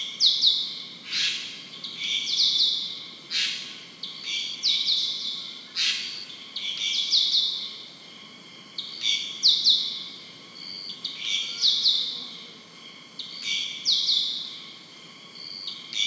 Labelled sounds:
Hair-crested Drongo (Dicrurus hottentottus)
- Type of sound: call